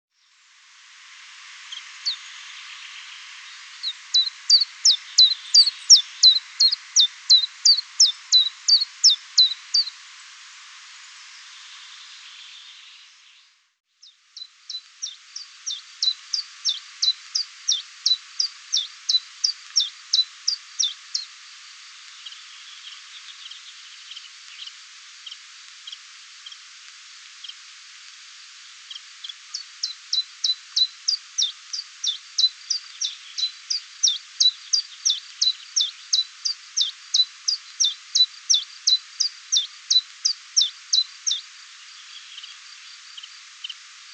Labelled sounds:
Common Chiffchaff (Phylloscopus collybita)
- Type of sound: song
- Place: Leenderbos, Netherlands
- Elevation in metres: 0
- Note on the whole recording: from:"Zangvogels in het Leenderbos", 2002, Rombout de Wijs